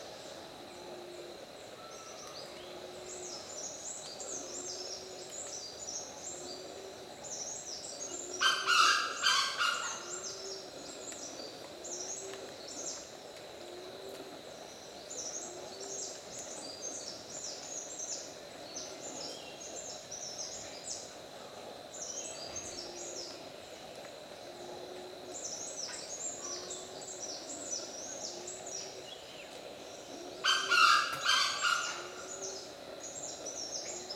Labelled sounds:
Grey Junglefowl (Gallus sonneratii)
- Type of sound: call
- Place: Ganeshgudi, Uttara Kannada, Karnataka, India
- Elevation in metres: 550
- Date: 2015-01-02 07:18